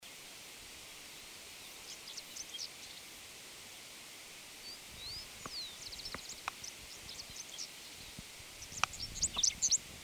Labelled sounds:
Correndera Pipit (Anthus correndera)
- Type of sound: song
- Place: Alrededores al Puente Barral, Saladillo, Buenos Aires, Argentina
- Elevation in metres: 45
- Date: 2010-01-31